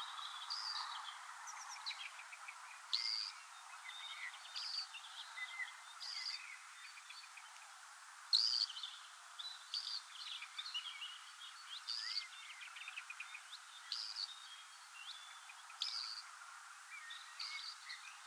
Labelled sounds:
Great Grey Shrike (Lanius excubitor)